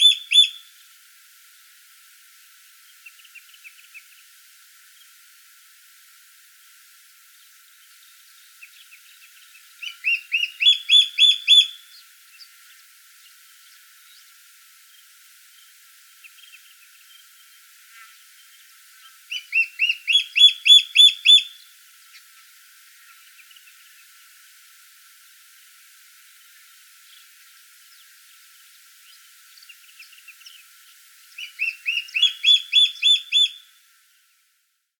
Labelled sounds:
Gabar Goshawk (Micronisus gabar)
- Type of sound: call